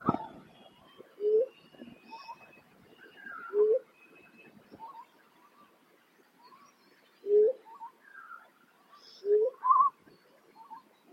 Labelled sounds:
Wetar Ground Dove (Pampusana hoedtii)
- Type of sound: song
- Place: Foho Lulik, probably about .5 km from the main road to Indonesia and something like 5 km from the border, East Timor
- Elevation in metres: 5
- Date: 2005-05-03
- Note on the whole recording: Previously published on AVoCet as AV4206. Certainty: seen. ID determined by: 100%. Response to playback. GPS: Google Earth. Habitat: about 20 m high canopy, concealed spot right next to a forest stream, with pretty tall trees,. after playback saw a female bird but the bird that was calling is probably a bird that departed slightly before that, which would probably be a male. Yesterday's recording was of a male calling noise reduced